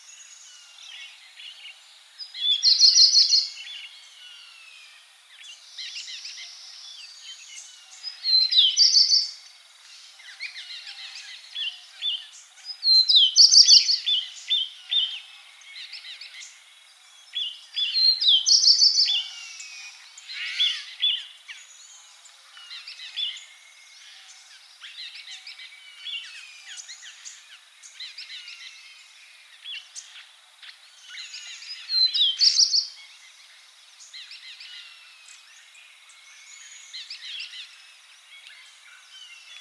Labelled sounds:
Grey Bush Chat (Saxicola ferreus)
- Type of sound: song